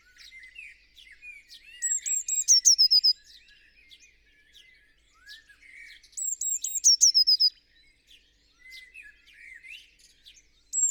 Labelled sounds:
Eurasian Blue Tit (Cyanistes caeruleus)